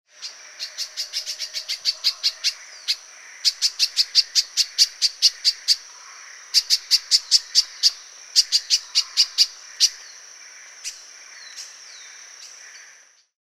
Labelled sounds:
Little Spiderhunter (Arachnothera longirostra)